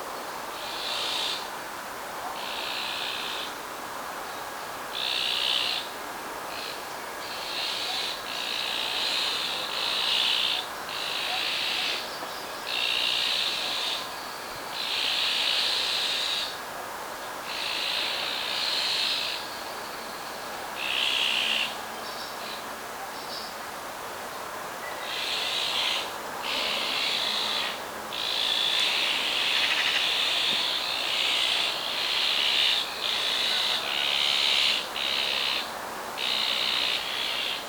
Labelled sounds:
Iberian Magpie (Cyanopica cooki)